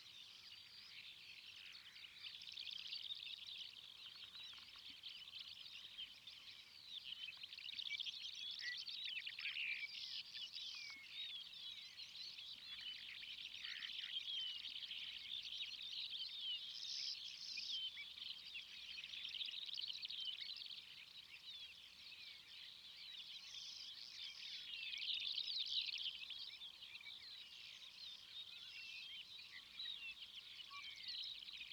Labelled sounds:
Dupont's Lark (Chersophilus duponti)
- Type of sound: song